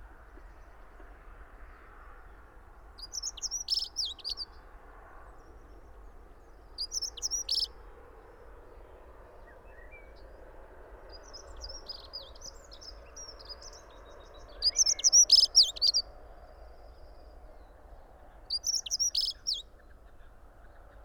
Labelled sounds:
Dunnock (Prunella modularis)
- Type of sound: song